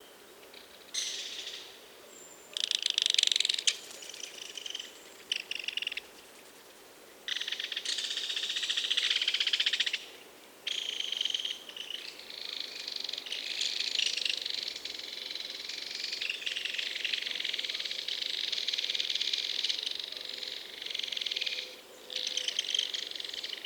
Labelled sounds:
Belted Kingfisher (Megaceryle alcyon)
- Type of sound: call
- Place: Vancouver Island, Comox Valley, British Columbia, Canada
- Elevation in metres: 0
- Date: 2003-07-13 08:00